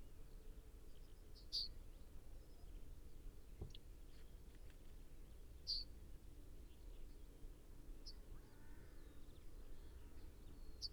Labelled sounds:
Yellowhammer (Emberiza citrinella)
- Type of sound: call